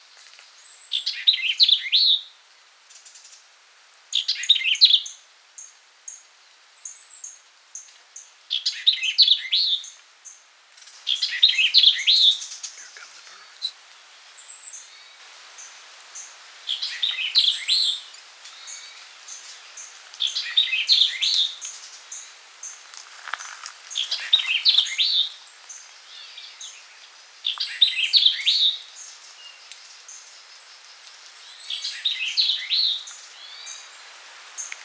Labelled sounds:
White-eyed Vireo (Vireo griseus)
- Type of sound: song
- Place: Aransas National Wildlife Refuge, Calhoun, Texas, United States
- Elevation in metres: 0
- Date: 2010-11-28 09:30